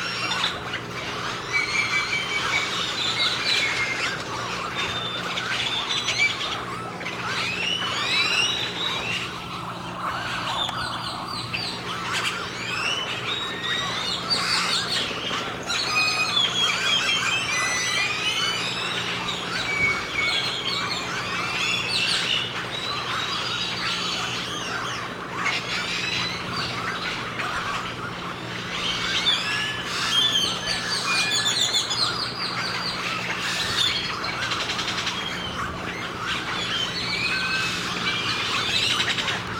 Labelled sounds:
Great-tailed Grackle (Quiscalus mexicanus)
- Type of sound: song